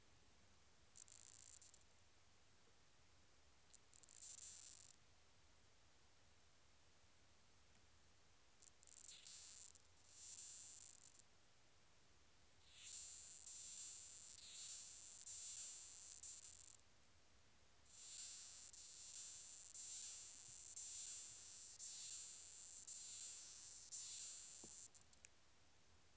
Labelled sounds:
Stripe-winged Grasshopper (Stenobothrus lineatus)
- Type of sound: calling song, rivalry song
- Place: N.P. De Hoge Veluwe, De Plijmen, Netherlands
- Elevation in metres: 35
- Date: 1993-07-24